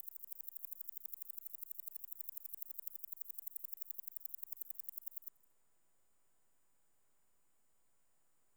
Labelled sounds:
Common Green Grasshopper (Omocestus viridulus)
- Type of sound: calling song
- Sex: male
- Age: adult
- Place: Staverdense leemputten, 25VI2019, Netherlands
- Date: 2019-06-29 19:55
- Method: studio recording